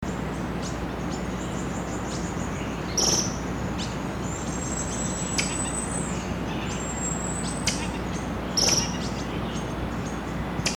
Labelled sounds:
Ochre-breasted Foliage-gleaner (Anabacerthia lichtensteini)
- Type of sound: song
- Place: Pedra Branca State Park Rio de Janeiro, Brazil
- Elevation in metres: 500
- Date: 2004-11-04 09:15